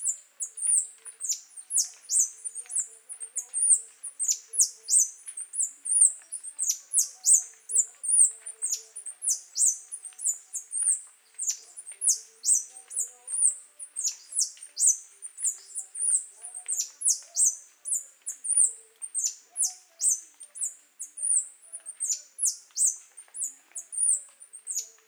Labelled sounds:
Perija Brushfinch (Arremon perijanus)
- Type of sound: song